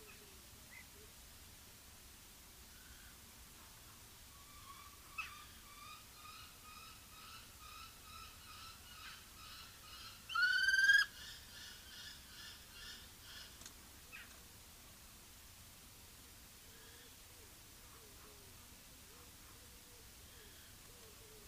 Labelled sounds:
Common Kestrel (Falco tinnunculus)